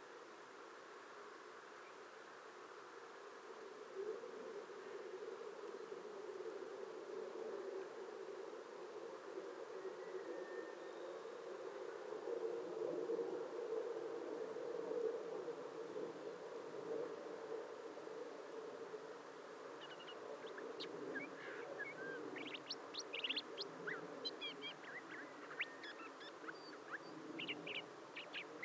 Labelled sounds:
Curve-billed Thrasher (Toxostoma curvirostre)